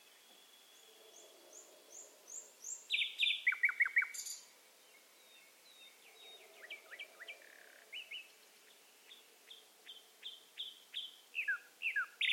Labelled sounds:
Common Nightingale (Luscinia megarhynchos)
- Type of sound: song